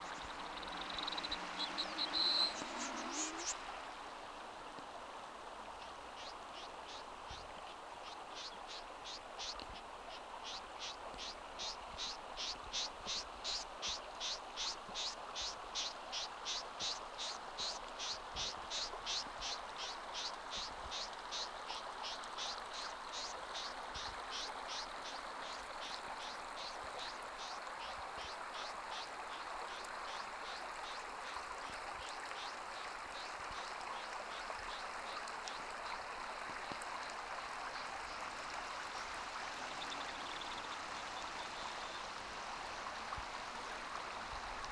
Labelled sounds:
Pin-tailed Snipe (Gallinago stenura)
- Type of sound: song
- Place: Okinsky District, Buryatiya Republits, Russian Federation
- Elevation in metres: 2100
- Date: 2019-06-12 22:30